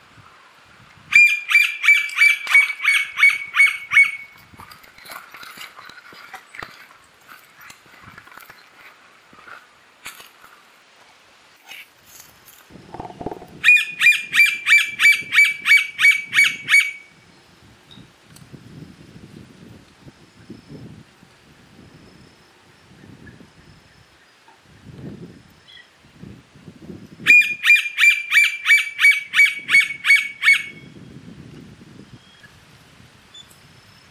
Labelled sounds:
Ochre-backed Woodpecker (Celeus ochraceus)
- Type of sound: song
- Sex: male
- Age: adult
- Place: Goiânia, Goiás, Fazenda Lageado, Brazil
- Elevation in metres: 900
- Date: 2021-07-05 8:39